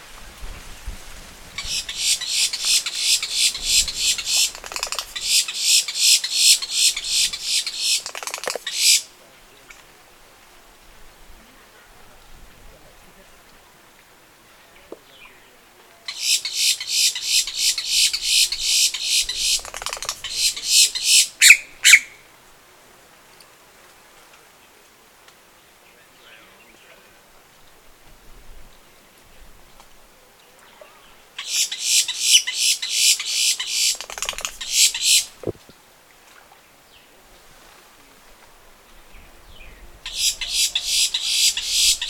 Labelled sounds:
Boat-tailed Grackle (Quiscalus major)
- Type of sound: song